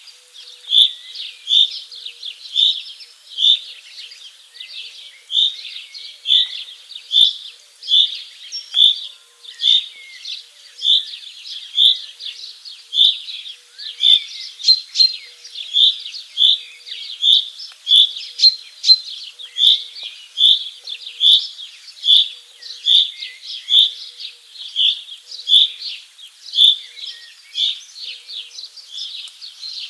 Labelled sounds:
Common Chaffinch (Fringilla coelebs)
- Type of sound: call
- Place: Mourèze, Hérault, Occitanie, France
- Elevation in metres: 280
- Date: 2017-05-05 18:00